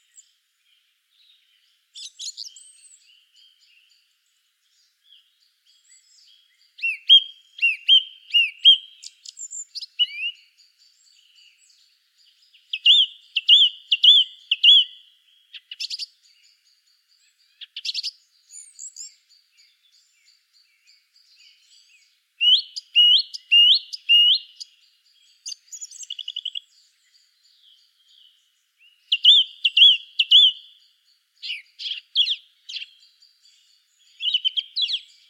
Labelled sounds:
Song Thrush (Turdus philomelos)
- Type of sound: song